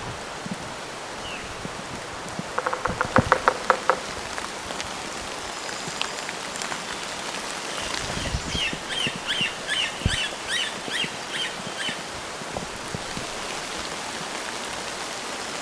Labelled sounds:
Yellow-bellied Sapsucker (Sphyrapicus varius)
- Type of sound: call